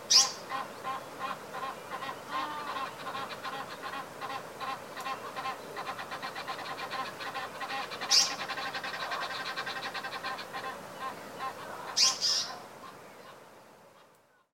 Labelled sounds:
African Paradise Flycatcher (Terpsiphone viridis)
- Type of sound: call